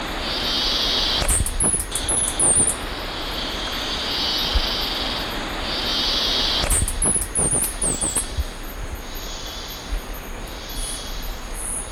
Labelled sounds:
Band-tailed Barbthroat (Threnetes ruckeri)
- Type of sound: song
- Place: Nusagandi NP, Panama
- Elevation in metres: 600
- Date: 1995-04-16
- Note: ID certainty 100%. (Archiv. tape 27 side A track 8 seq. A)